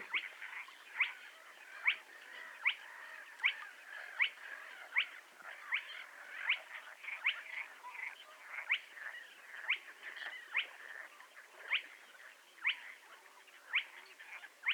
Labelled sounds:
Spotted Crake (Porzana porzana)
- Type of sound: song